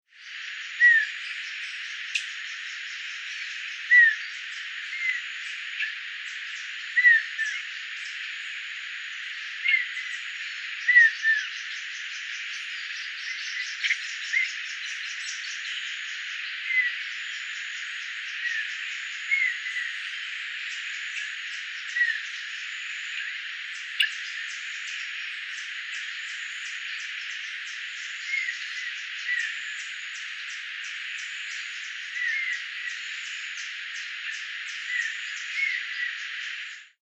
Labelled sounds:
Streak-crowned Antvireo (Dysithamnus striaticeps)
- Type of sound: call
- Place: Braulio Carrillo NP, Quebrada Gonzalez HQ, Las Palmas trail, Heredia, Costa Rica
- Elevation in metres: 500
- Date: 2010-03-15 10:00